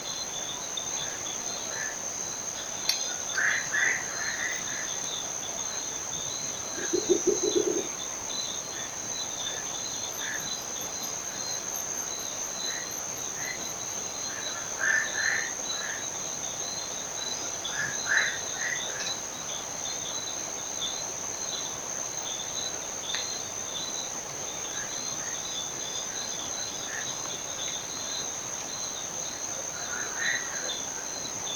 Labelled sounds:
Band-bellied Owl (Pulsatrix melanota)
- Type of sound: duet, song
- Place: Municipio de Santa María, Boyacá, Colombia
- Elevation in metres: 800
- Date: 2016-12-10 20:00